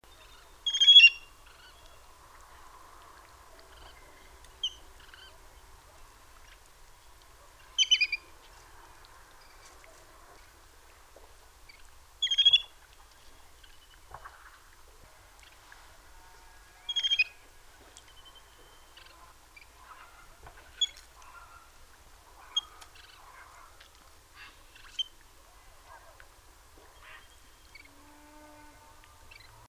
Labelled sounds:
Little Grebe (Tachybaptus ruficollis)
- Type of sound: call
- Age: juvenile
- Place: Gmina Dąbrówka (near Kuligów), Wołomin County, Masovian Voivodeship, Poland
- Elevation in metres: 80
- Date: 2014-09-17 20:00